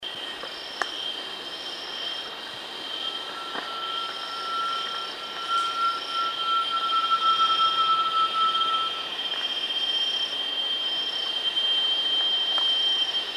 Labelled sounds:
Brazilian Tinamou (Crypturellus strigulosus)
- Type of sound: song
- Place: Cristalino Jungle Lodge, MT, Brazil
- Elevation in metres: 260
- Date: 2000-09-13 10:55
- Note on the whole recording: terra firme forest - 2 birds